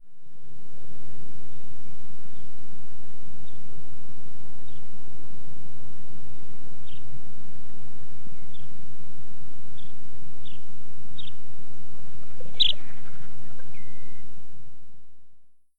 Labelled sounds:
Curlew Sandpiper (Calidris ferruginea)
- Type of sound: nocturnal flight call
- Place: Tacumshane, Wexford, County Wexford, Ireland
- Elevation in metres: 0
- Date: 2022-07-07 22:59